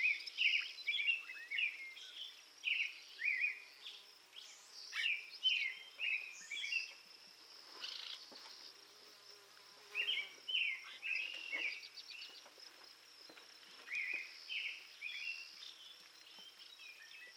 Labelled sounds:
American Cliff Swallow (Petrochelidon pyrrhonota)
- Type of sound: call